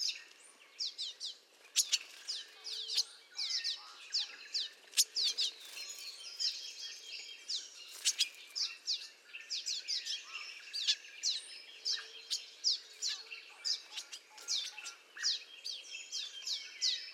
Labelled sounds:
Black-headed Siskin (Spinus notatus)
- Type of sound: call